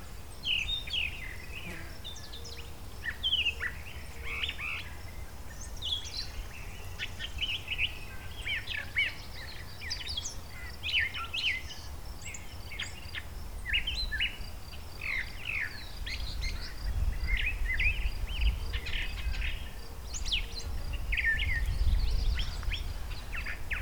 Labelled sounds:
Brown Thrasher (Toxostoma rufum)
- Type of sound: song